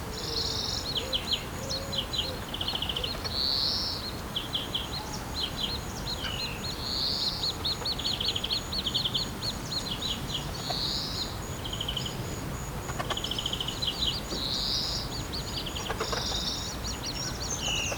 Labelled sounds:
European Greenfinch (Chloris chloris)
- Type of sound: song